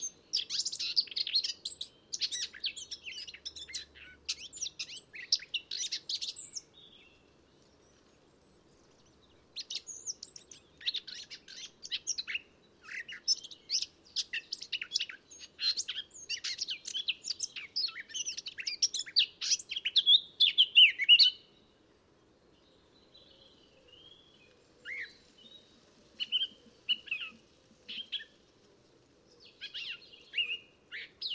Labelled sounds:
Eurasian Blackcap (Sylvia atricapilla)
- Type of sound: song